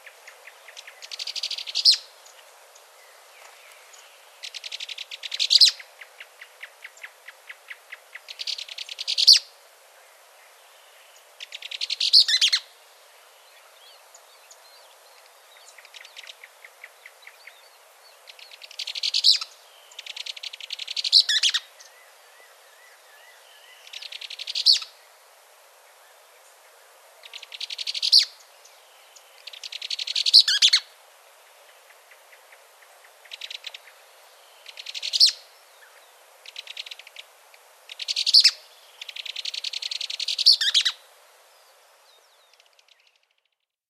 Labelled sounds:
Mouse-colored Tyrannulet (Phaeomyias murina)
- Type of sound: song
- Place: Caraca Monastery, Minas Gerais, Brazil
- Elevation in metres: 1300
- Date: 2016-09-22 09:00